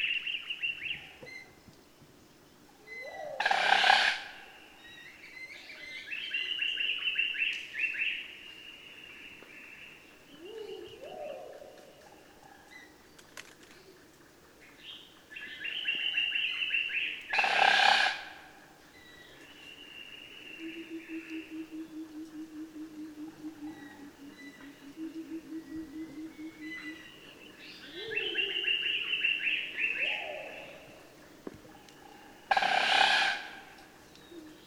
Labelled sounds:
African Broadbill (Smithornis capensis)
- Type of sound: wingnoise